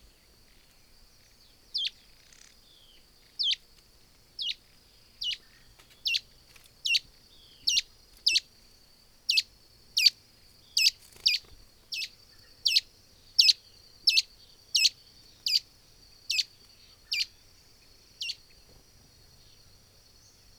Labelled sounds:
Sooty-fronted Spinetail (Synallaxis frontalis)
- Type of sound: call
- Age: adult
- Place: Poções, Bahia, Brazil
- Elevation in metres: 950
- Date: 2023-03-19 7:35